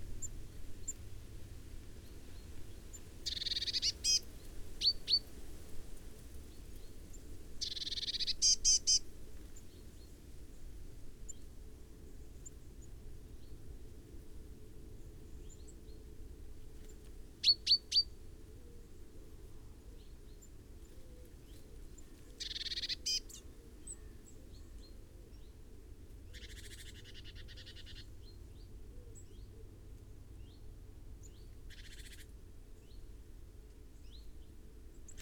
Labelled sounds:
Eurasian Blue Tit (Cyanistes caeruleus)
- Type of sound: call